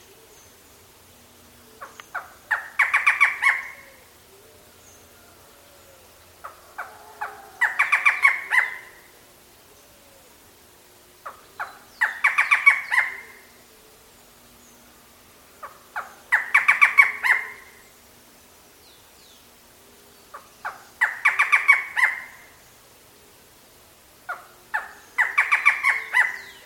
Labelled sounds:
Barred Forest Falcon (Micrastur ruficollis)
- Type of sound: song